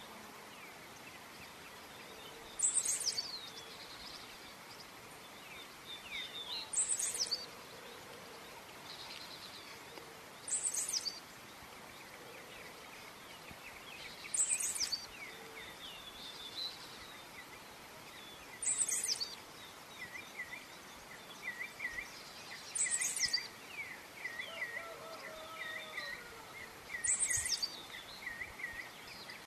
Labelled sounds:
Dull-colored Grassquit (Asemospiza obscura)
- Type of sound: song